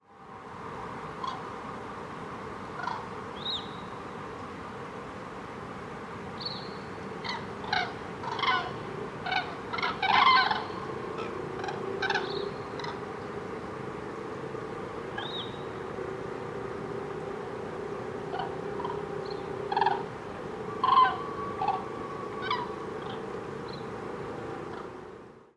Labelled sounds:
Common Crane (Grus grus)
- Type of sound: nocturnal flight call
- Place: Montpellier, Hérault, Languedoc-Roussillon, France
- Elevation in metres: 50
- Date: 2021-03-04 01:00